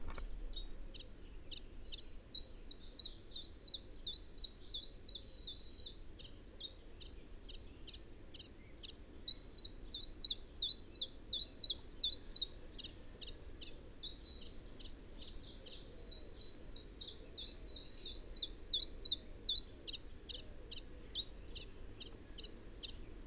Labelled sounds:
Common Chiffchaff (Phylloscopus collybita)
- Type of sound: song
- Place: Ryedale District (near Helperthorpe), North Yorkshire, England, United Kingdom
- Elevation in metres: 80
- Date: 2016-07-05 05:38